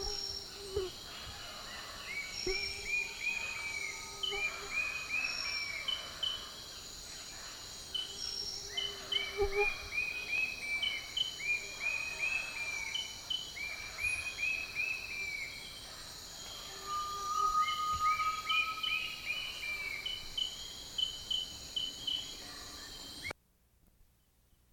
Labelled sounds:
Citron-bellied Attila (Attila citriniventris)